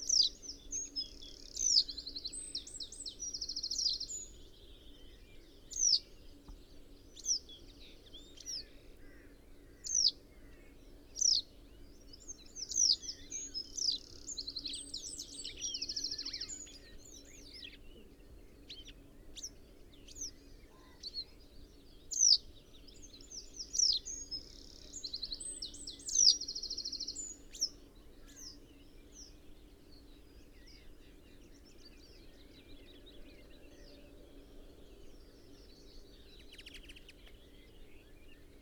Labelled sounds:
Western Yellow Wagtail (Motacilla flava)